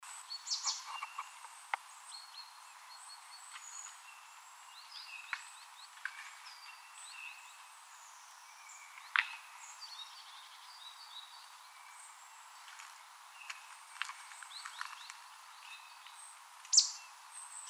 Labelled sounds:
Marsh Tit (Poecile palustris)
- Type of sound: call
- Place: Augsburg, Haunstetten-Ost, Siebentischwald, Germany
- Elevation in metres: 500
- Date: 2015-10-17 10:30